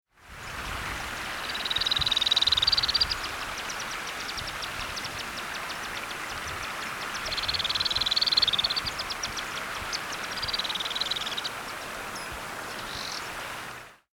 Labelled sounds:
Chestnut-winged Cinclodes (Cinclodes albidiventris)
- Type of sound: call, song
- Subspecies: heterurus
- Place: Pico El Aguila area, Merida, Venezuela
- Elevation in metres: 4000
- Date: 2007-08-09 09:00